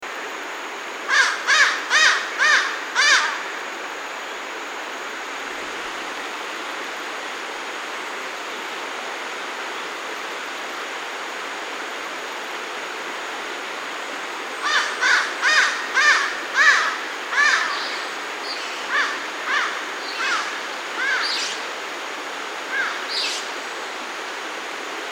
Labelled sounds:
White-billed Crow (Corvus woodfordi)
- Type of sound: call
- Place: Mt Austen, Guadalcanal, Solomon Islands
- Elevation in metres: 380
- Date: 2015-09-30 08:37